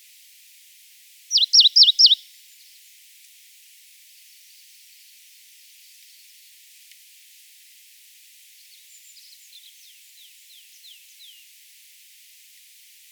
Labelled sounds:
Dusky Warbler (Phylloscopus fuscatus)
- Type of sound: song